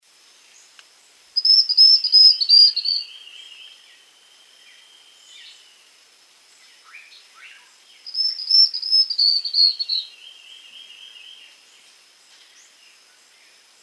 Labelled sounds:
Squamate Antbird (Myrmoderus squamosus)
- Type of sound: song
- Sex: female, male
- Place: 6km north of Perequê, RJ, Brazil
- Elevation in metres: 20
- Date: 1999-03-01 09:00
- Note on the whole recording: secondary humid forest - the first two songs are by the male, the third is by the female - the female song is consistently higher pitched